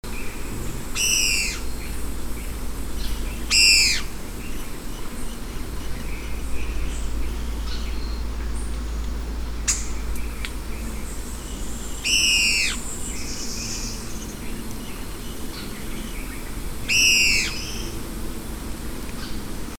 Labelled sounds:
Tufted Antshrike (Mackenziaena severa)
- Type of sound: call
- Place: Boa Nova wet forest, Bahia, Brazil
- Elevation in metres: 800
- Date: 2001-11-08 14:13